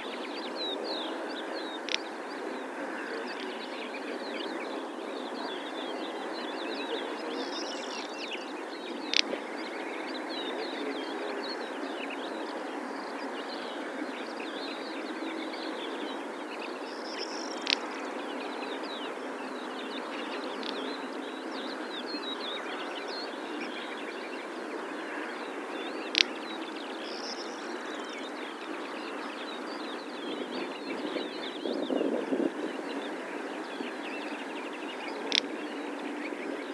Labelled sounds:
Little Bustard (Tetrax tetrax)
- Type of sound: song